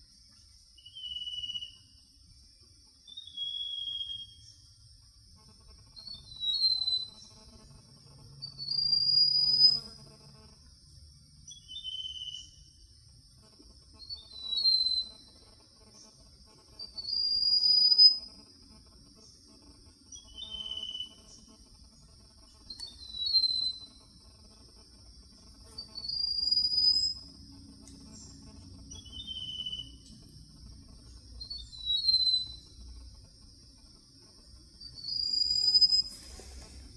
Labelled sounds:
Mountain Tailorbird (Phyllergates cucullatus)
- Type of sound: song